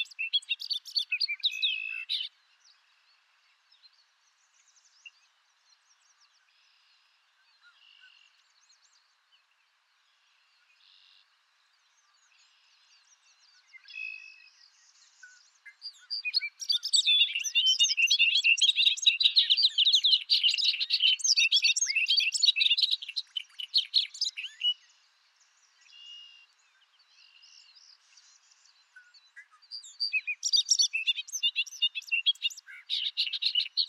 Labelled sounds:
Bobolink (Dolichonyx oryzivorus)
- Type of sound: song